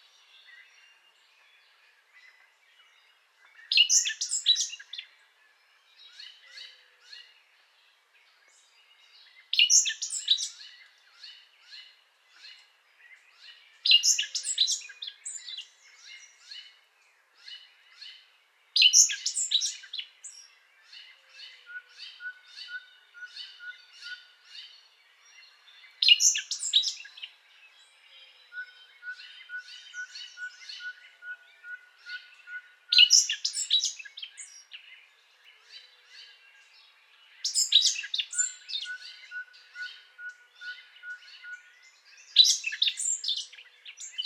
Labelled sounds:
Orange-billed Nightingale-Thrush (Catharus aurantiirostris)
- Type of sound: song